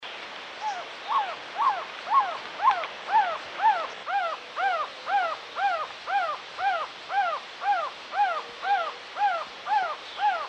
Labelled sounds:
Black-tailed Trogon (Trogon melanurus)
- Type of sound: song
- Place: Caseara, Tocantins, Brazil
- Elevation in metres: 190
- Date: 1999-08-28 11:10
- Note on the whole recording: DCB 267-10A